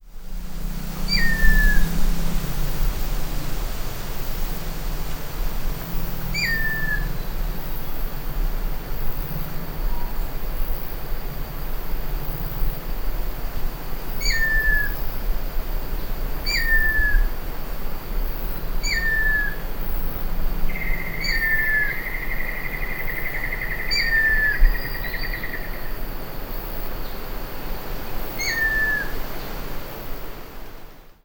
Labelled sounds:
Rufous-tailed Attila (Attila phoenicurus)
- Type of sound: call
- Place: Praia Grande, Praia Grande, Santa Catarina, Brazil
- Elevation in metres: 550
- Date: 2016-03-06 07:50
- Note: ID 100% certain; filter: noise reduction and amplify (+ 9 dB); mountain forest; 6m from mic. Same individual from recording XC308416. Recorded with ZOOM H5n and Sennheiser ME66 shotgun mic